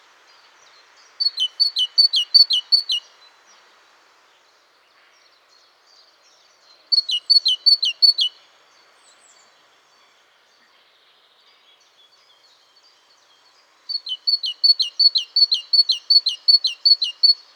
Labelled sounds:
Great Tit (Parus major)
- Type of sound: song